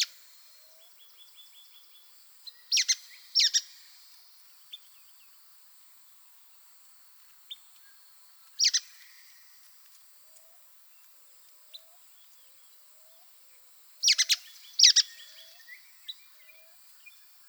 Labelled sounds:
Brown-headed Nuthatch (Sitta pusilla)